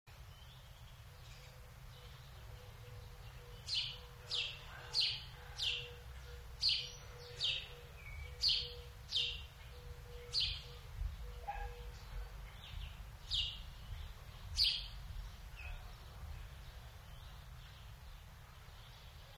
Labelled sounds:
House Sparrow (Passer domesticus)
- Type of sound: call
- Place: oualidia, el jadida, marruecos, Morocco
- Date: 2017-06-21